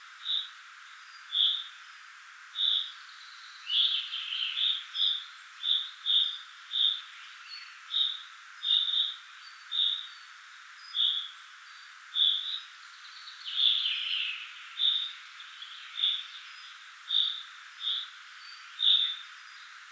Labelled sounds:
Common Chaffinch (Fringilla coelebs)